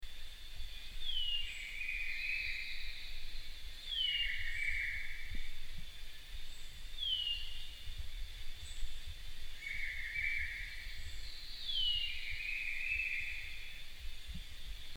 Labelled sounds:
Blue-naped Chlorophonia (Chlorophonia cyanea)
- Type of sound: call
- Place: Monte Alegre, Telêmaco Borba, Paraná, Brazil
- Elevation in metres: 850
- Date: 2012-07-26 07:00
- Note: FNJV 29627 - Casa da Floresta